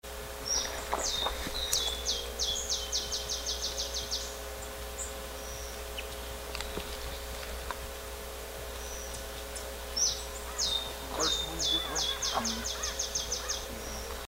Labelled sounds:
Olive Sparrow (Arremonops rufivirgatus)
- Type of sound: song
- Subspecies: superciliosus
- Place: La Ensenada, Costa Rica
- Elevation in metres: 10
- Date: 2014-01-17 09:30